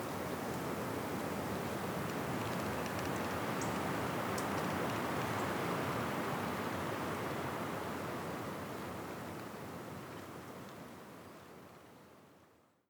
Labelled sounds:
Hawfinch (Coccothraustes coccothraustes)